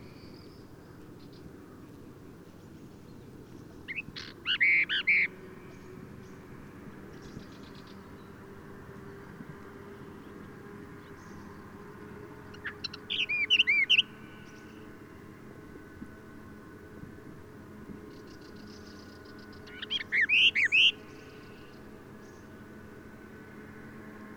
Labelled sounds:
Western Orphean Warbler (Curruca hortensis)
- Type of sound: song